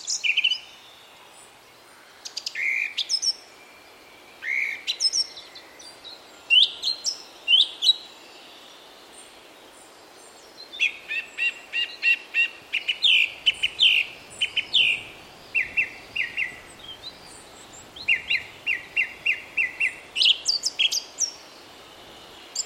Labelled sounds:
Song Thrush (Turdus philomelos)
- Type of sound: song